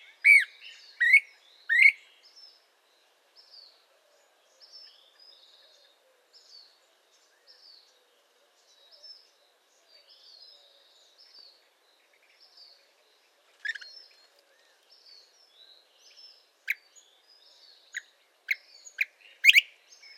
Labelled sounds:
Brown-crested Flycatcher (Myiarchus tyrannulus)